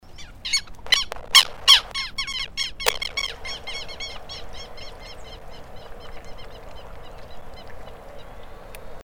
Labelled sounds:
Southern Lapwing (Vanellus chilensis)
- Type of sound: Call
- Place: Humedal Laguna del Neuta, Soacha, Cundinamarca, Colombia
- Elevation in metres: 2600
- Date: 2003-05-24